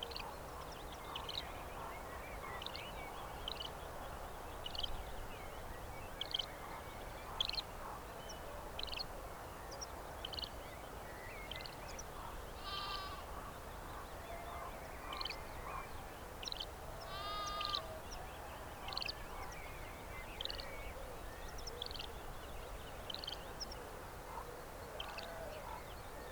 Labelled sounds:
Great Grey Shrike (Lanius excubitor)